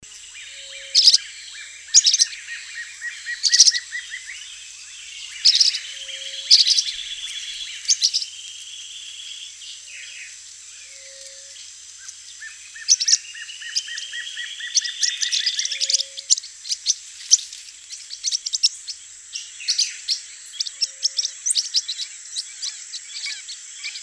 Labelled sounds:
Green-rumped Parrotlet (Forpus passerinus)
- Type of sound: call, flight call
- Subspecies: passerinus
- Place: fields S of Peperpot plantation, Meerzorg, Commewijne, Suriname
- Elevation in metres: 10
- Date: 2019-08-08 07:54
- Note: Three birds, first in tree and calling, subsequently flying off